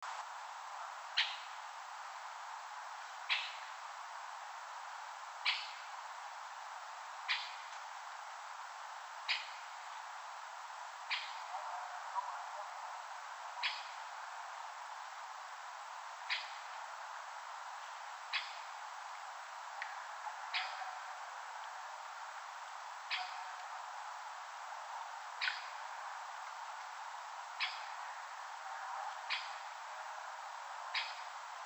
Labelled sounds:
Great Spotted Woodpecker (Dendrocopos major)
- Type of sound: alarm call
- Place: Augsburg, Siebenbrunn-Süd north, Germany
- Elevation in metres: 500
- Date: 2016-09-14 19:00